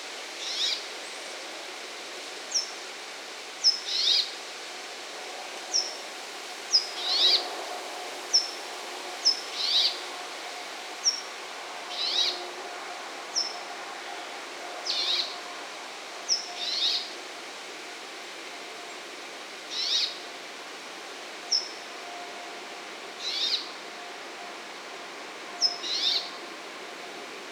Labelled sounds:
Brambling (Fringilla montifringilla)
- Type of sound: call